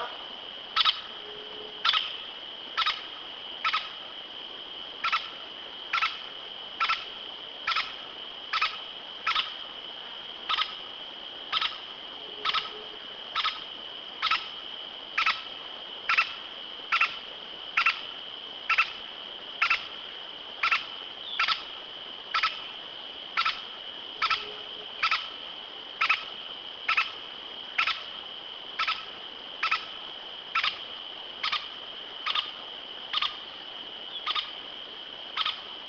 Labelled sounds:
Crimson-crested Woodpecker (Campephilus melanoleucos)
- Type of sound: song